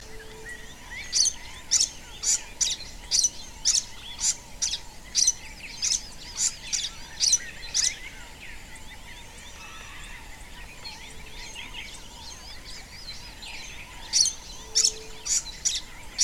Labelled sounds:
Buffy Hummingbird (Leucippus fallax)
- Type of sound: song
- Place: Peninsula de Araya, Sucre, Venezuela
- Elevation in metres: 0
- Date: 2003-07-28 06:30
- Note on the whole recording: ID certainty 100%. (Archiv. tape 172 side B track 15 seq. A)